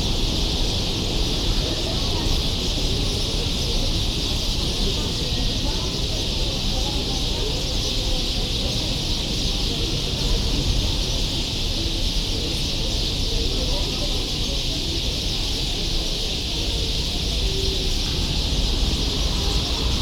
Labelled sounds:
House Sparrow (Passer domesticus)
- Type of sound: song